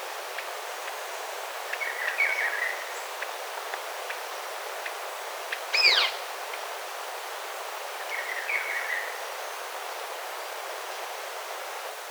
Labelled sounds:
East Amazonian Fire-eye (Pyriglena leuconota)
- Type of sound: song
- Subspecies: pernambucensis
- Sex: male
- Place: Murici, Alagoas, Brazil
- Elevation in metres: 110
- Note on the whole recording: Same male as XC163660, response to playback. Both the short harsh note and the shorter nasal calls are given by the bird